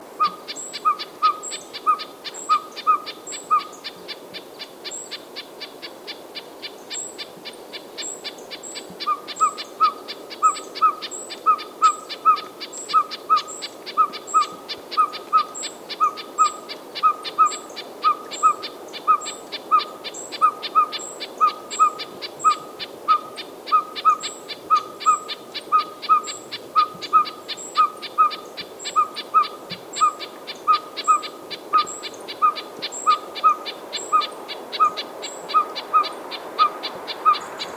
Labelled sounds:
Mountain Pygmy Owl (Glaucidium gnoma)
- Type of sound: call
- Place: Rustler Park, Chiricahua Mountains, Cochise County, Arizona, United States
- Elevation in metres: 2600
- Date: 2014-11-09 13:55
- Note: Recorded close to the buildings at Rustler Park. Seen and photographed. Habitat: coniferous forest Modifications to the file: cropped Equipment: Olympus LS-10, Telinga 22 inch dish, and a Sennheiser ME62 microphone